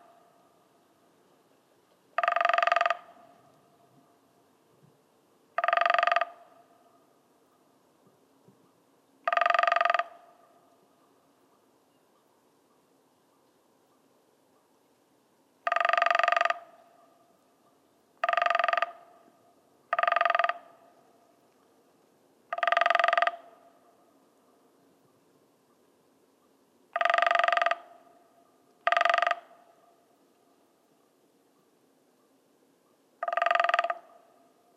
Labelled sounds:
Arizona Woodpecker (Leuconotopicus arizonae)
- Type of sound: drumming